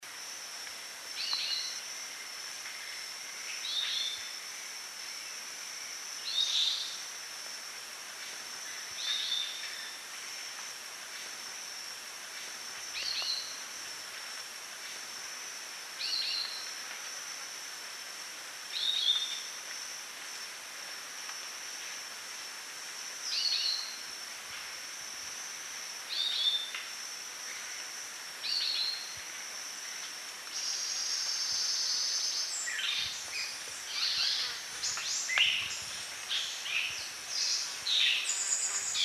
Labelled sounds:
Violaceous Euphonia (Euphonia violacea)
- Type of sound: call, song
- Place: Estação Ecológica de Murici, Murici, Alagoas, Brazil
- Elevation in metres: 580
- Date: 2004-03-10 8:50
- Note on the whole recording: DCB 469-8